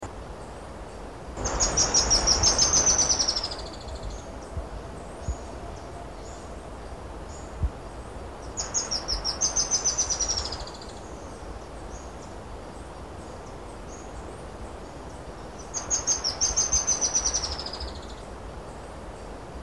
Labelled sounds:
Ash-browed Spinetail (Cranioleuca curtata)
- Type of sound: song
- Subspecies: cisandina
- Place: Parque Nacional Podocarpus, sector Rio Bombuscaro, Zamora-Chinchipe, Ecuador
- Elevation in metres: 1000
- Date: 1999-10-12 10:00